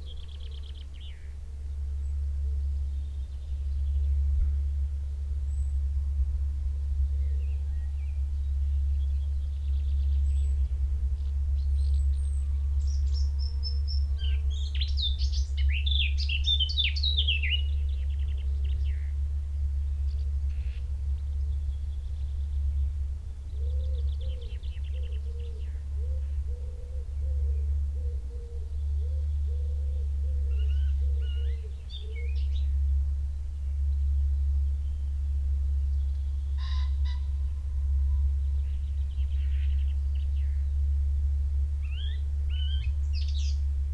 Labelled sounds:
Eurasian Blackcap (Sylvia atricapilla)
- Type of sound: song